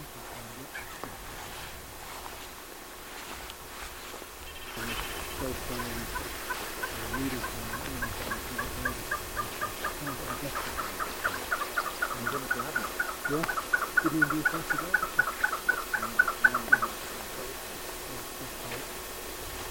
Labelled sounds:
Przevalski's Partridge (Alectoris magna)
- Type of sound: song